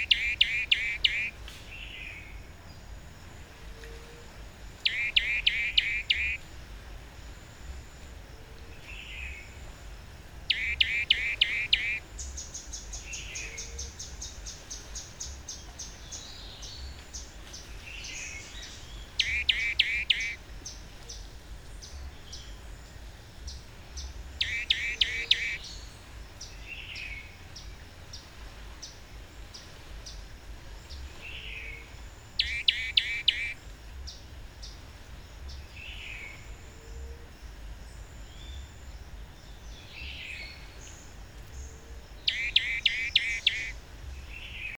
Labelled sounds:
Mangrove Vireo (Vireo pallens)
- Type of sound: song